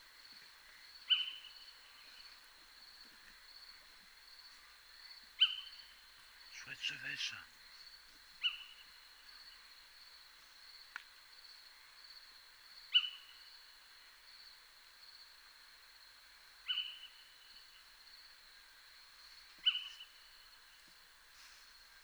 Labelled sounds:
Little Owl (Athene noctua)
- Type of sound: song
- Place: Saint-Bauzille-de-Putois, Hérault, Occitanie, France
- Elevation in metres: 140
- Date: 2019-05-14 22:19